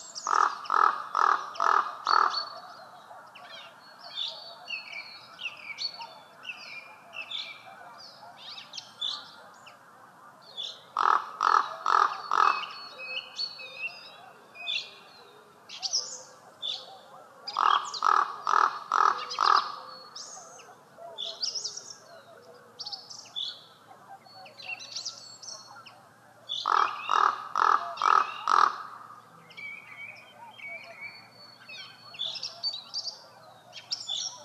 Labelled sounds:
Northern Raven (Corvus corax)
- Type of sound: call